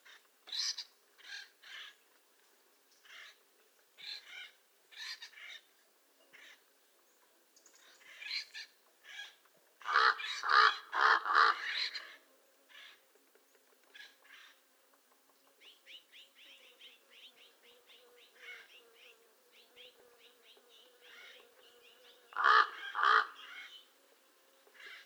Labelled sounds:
Acorn Woodpecker (Melanerpes formicivorus)
- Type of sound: call